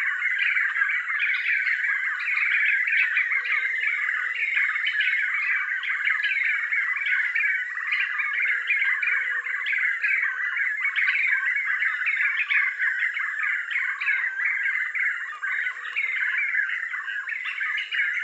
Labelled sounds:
Black-fronted Nunbird (Monasa nigrifrons)